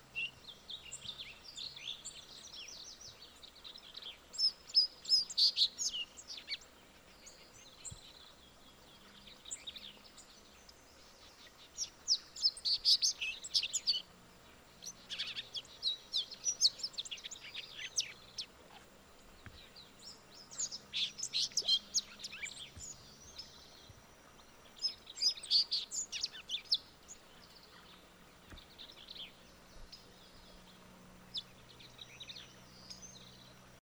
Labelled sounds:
Song Sparrow (Melospiza melodia)
- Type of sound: subsong